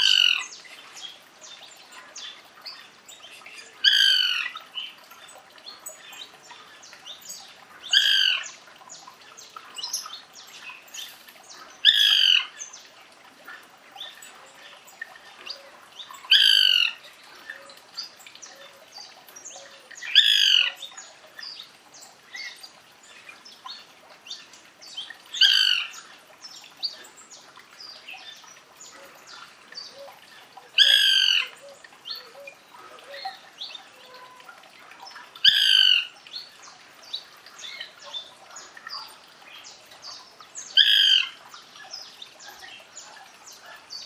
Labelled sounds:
White Woodpecker (Melanerpes candidus)
- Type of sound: alarm call